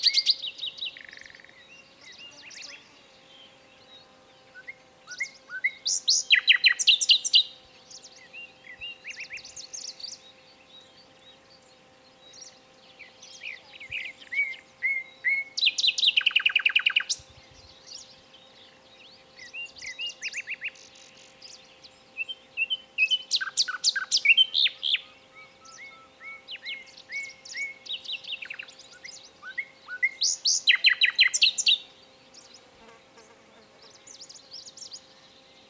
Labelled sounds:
Common Nightingale (Luscinia megarhynchos)
- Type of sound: song